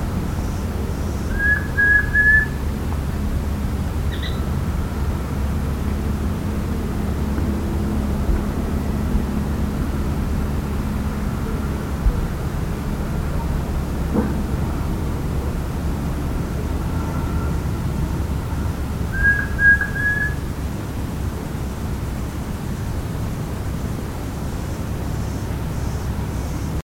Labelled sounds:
Rufous-faced Antpitta (Grallaria erythrotis)
- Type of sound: song